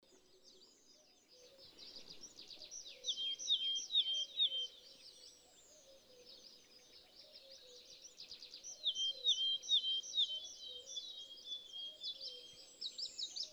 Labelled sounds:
Willow Tit (Poecile montanus)
- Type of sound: song
- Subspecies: baicalensis
- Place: Terkhiin Tsagaan Nuur, Mongolia
- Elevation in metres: 2100
- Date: 2013-06-05 05:00